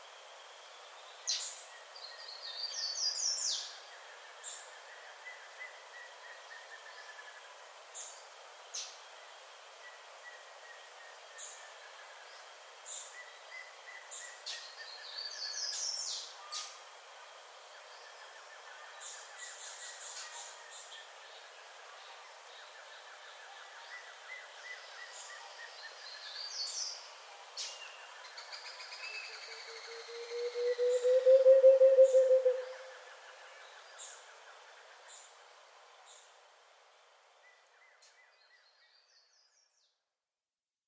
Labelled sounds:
Variegated Antpitta (Grallaria varia)
- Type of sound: song